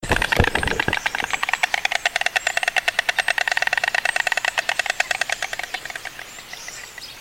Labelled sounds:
White Stork (Ciconia ciconia)
- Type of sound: Bill Clapping
- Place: Schleswig-Flensburg (near Bergenhusen), Schleswig-Holstein, Germany
- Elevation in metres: 10
- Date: 2018-07-30 14:00
- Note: Recorded with a ZOOM H5 Handy recorder Adult bird flying in to the nest clapping the bill in flight. The juveniles answer with clapping. The bird in the nest bend forward holding out the wings like in picture #1 The wings come in and the bird put the head on the back. The sound changes, from about 1,5 seconds to 3,5 seconds the stork have the head on the back as in picture #2 Both birds in the nest and they are clapping together like in picture #3 And in picture #4 we can see that daddy or mommy have brought a snake for the baby